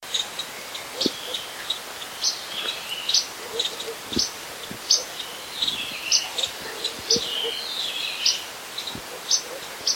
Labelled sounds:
Wedge-tailed Sabrewing (Campylopterus pampa)
- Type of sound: flight call
- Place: Talgua, Catacamas, Olancho, Honduras
- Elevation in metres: 400
- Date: 2014-02-15 07:30